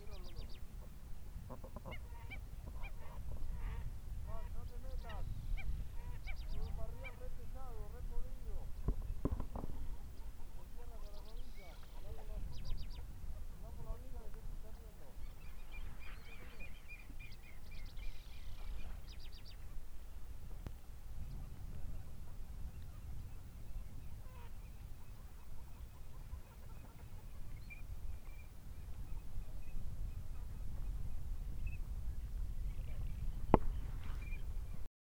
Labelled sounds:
Puna Pipit (Anthus brevirostris)
- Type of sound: song